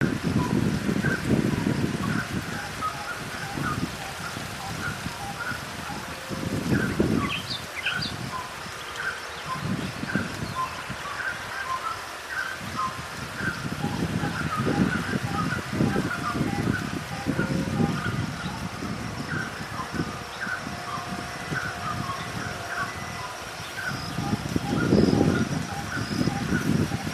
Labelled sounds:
Grey-cowled Wood Rail (Aramides cajaneus)
- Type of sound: song
- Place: Coletivo Itajaí - Ponto 2981 (near Itajaí), Itajaí, Santa Catarina, Brazil
- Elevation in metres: 10
- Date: 2012-11-26 18:30